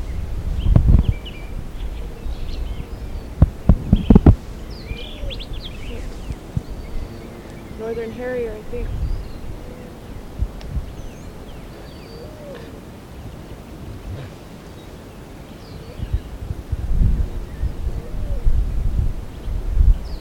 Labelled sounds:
White-eyed Vireo (Vireo griseus)
- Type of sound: song